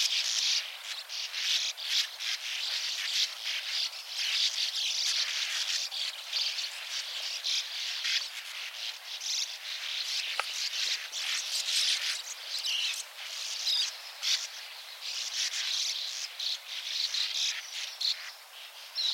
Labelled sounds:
Sand Martin (Riparia riparia)
- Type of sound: flight call